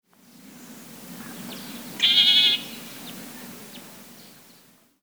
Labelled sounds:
Crimson-breasted Shrike (Laniarius atrococcineus)
- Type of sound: call
- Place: Bushwillow Estate, Vaalkop Dam Nature Reserve, near Beestekraal, North West, South Africa
- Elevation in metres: 1000
- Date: 2016-07-04 09:00